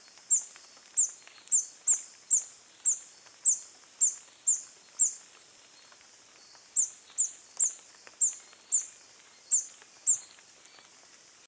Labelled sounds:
Versicolored Emerald (Chrysuronia versicolor)
- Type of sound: song
- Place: Rio Taquari, Parati, Rio de Janeiro, Brazil
- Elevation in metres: 150
- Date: 1997-10-31 15:40
- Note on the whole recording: DCB 197-1